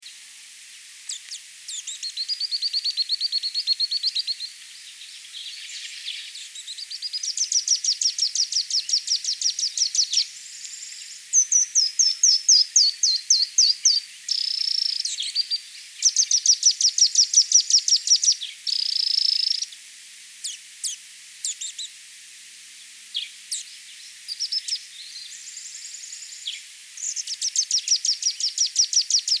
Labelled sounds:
Burnt-necked Eremomela (Eremomela usticollis)
- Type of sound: song
- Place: Bushwillow Estate, Vaalkop Dam Nature Reserve, near Beestekraal, North West, South Africa
- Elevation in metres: 1000
- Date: 2016-07-04 09:30
- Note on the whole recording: Various calls from this small woodland dweller. A little noisy